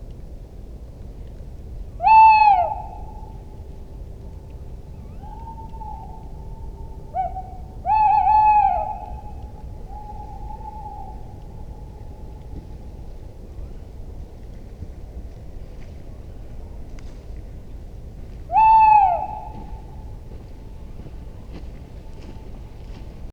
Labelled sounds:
Tawny Owl (Strix aluco)
- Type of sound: song